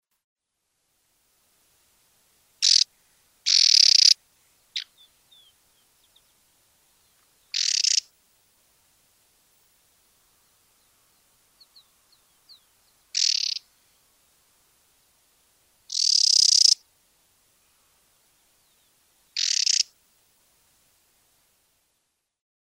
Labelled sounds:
Band-tailed Earthcreeper (Ochetorhynchus phoenicurus)
- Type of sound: song
- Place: Alrededores de El Calafate, Santa Cruz, Argentina